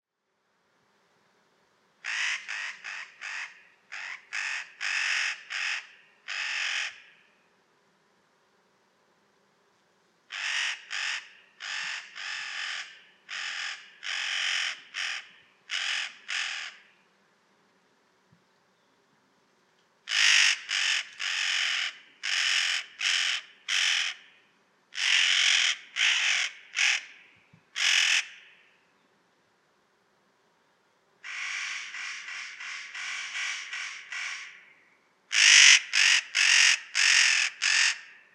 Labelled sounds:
Spotted Nutcracker (Nucifraga caryocatactes)
- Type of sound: call
- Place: Kåddis, Umeå, Västerbottens län, Sweden
- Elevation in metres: 60
- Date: 2023-07-22 07:30